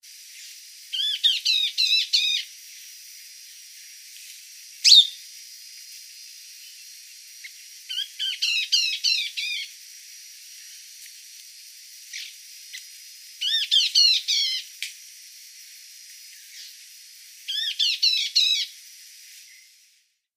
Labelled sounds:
Unicolored Antwren (Myrmotherula unicolor)
- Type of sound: call
- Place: Reserva Ecológica de Guapi Açu (REGUA), RJ, Brazil
- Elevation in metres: 30
- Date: 2015-08-27 08:00